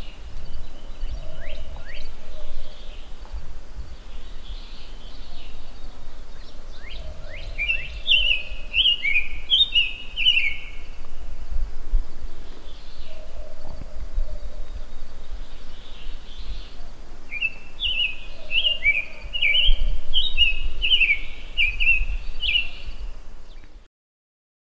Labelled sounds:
Summer Tanager (Piranga rubra)
- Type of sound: song